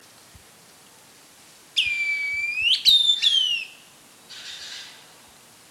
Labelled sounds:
Flammulated Flycatcher (Ramphotrigon flammulatum)
- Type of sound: song
- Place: Barranca el Choncho, Jalisco, Mexico
- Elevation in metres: 200
- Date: 2002-03-29 08:30
- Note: ID certainty 100%. (Archiv. tape 143 side B track 32 seq. B)